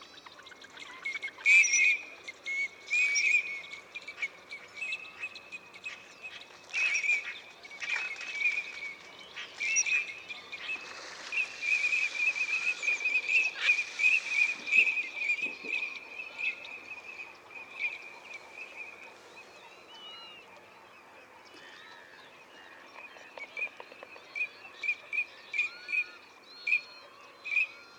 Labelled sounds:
Eurasian Teal (Anas crecca)